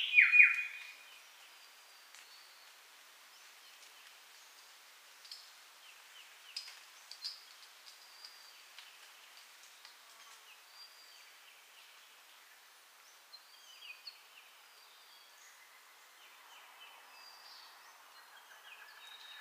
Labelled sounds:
Slate-colored Solitaire (Myadestes unicolor)
- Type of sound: song